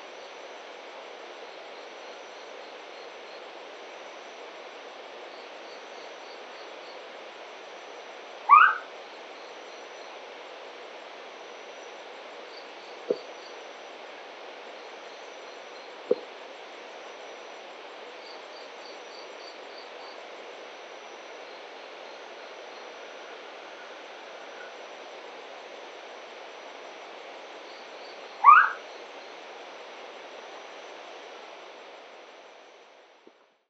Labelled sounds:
Sunda Scops Owl (Otus lempiji)